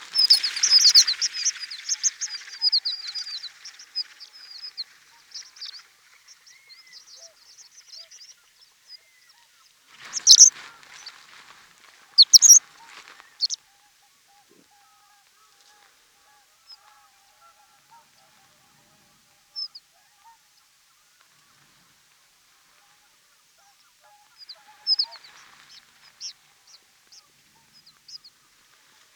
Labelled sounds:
Horned Lark (Eremophila alpestris)
- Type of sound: flight call, song
- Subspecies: brandti
- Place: Tudevtei, Zavkhan, Mongolia
- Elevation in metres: 1700
- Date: 2022-09-07 08:00